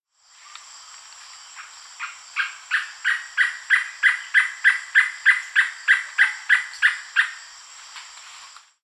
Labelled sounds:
Bamboo Foliage-gleaner (Anabazenops dorsalis)
- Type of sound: song
- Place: Manu Amazonia Lodge, Cuzco, Peru
- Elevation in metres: 200
- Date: 2009-07-21 15:30
- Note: ID certainty 100%. (Archiv. tape 542 side A track 120 seq. A)